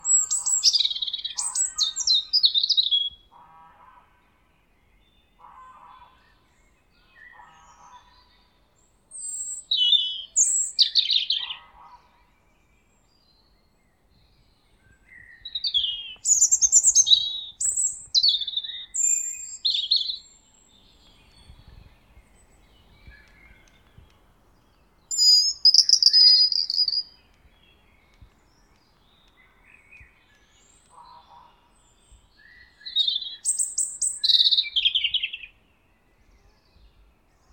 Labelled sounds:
European Robin (Erithacus rubecula)
- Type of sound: song
- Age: adult
- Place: Hattem, Hattem, Gelderland, Netherlands
- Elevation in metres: 10
- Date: 2024-02-11 7:07